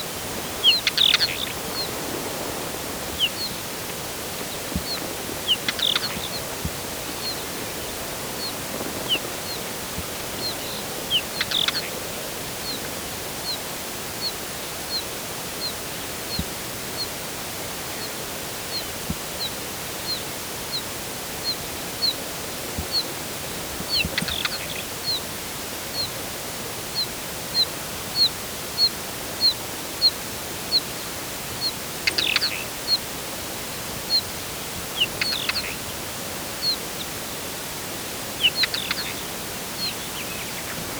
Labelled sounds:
Northern Wheatear (Oenanthe oenanthe)
- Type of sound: song
- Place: Pınarbaşı Köyü, Çamardı, Niğde, Turkey
- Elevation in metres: 3200
- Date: 2023-05-09 06:00